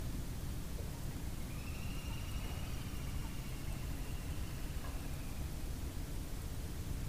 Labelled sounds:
Little Grebe (Tachybaptus ruficollis)
- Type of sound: call
- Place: Poelhuis Boerderijcamping (near Winterswijk Meddo), Winterswijk, Gelderland, Netherlands
- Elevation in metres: 30
- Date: 2022-05-03 03:09